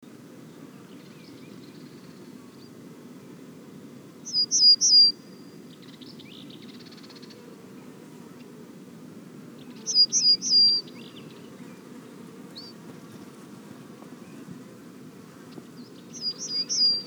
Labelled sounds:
Cretzschmar's Bunting (Emberiza caesia)
- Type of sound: song
- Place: Alaçeşme, Akseki, Antalya Province, Turkey
- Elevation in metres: 800
- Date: 2000-05-14